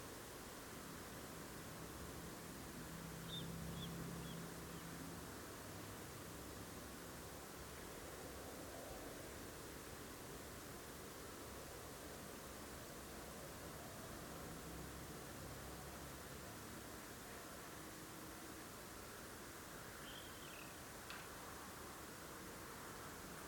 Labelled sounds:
Water Rail (Rallus aquaticus)
- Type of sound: flight call, nocturnal flight call
- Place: Chesterton, Cambridge, United Kingdom
- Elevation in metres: 10
- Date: 2020-04-25 22:15
- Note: Two call types at 0:03 and 0:19.5